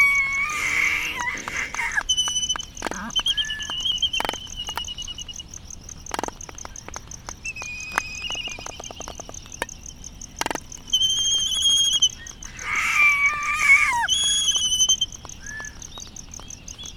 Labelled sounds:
Laysan Albatross (Phoebastria immutabilis)